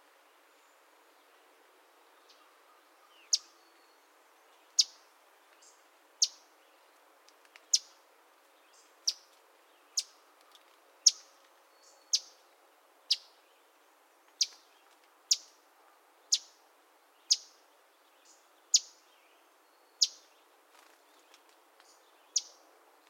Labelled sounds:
Chestnut-sided Warbler (Setophaga pensylvanica)
- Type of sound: alarm call